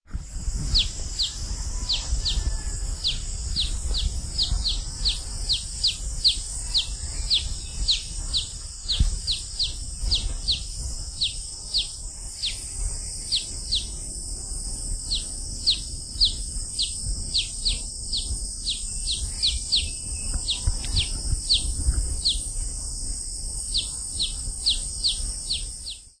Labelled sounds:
Whiskered Flowerpecker (Dicaeum proprium)
- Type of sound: call
- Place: Mount Apo, Davao City, Davao del Sur, Davao Region, Philippines
- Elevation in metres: 1200
- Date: 2014-03-03 16:00